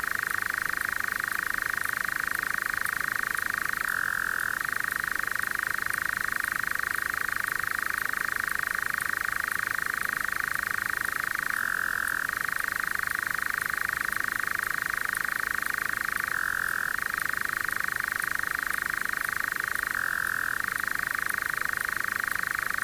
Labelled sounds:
European Nightjar (Caprimulgus europaeus)
- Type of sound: song